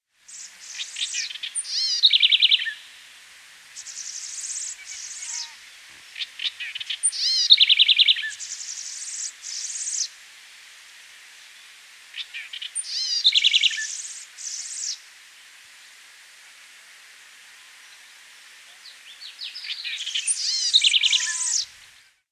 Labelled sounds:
House Wren (Troglodytes aedon)
- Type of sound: song
- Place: San Marcos area, Cajamarca, Peru
- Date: 2008-01-10 09:50
- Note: ID certainty 100%. (Archiv. tape 528 side A track 102 seq. A)